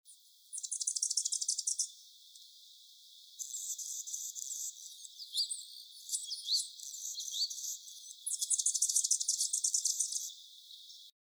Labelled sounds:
Anna's Hummingbird (Calypte anna)
- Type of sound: call, song
- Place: Portal, Arizona, United States
- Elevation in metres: 1400
- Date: 2010-10-14 09:23
- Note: a migrant or winterer at this location; Individual No 1 recorded today; recording heavily brutalized to remove bad stuff